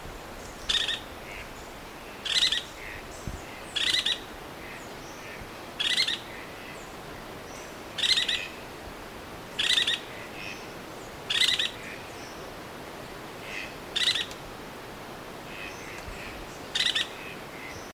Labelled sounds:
Yellow-fronted Woodpecker (Melanerpes flavifrons)
- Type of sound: song
- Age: adult
- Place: São Bento do Sul, Santa Catarina, Brazil
- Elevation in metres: 340
- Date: 2020-04-18 10:00
- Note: APA RIO VERMELHO PRÓXIMO FOZ RIO DOS BUGRES E RIO VERMELHO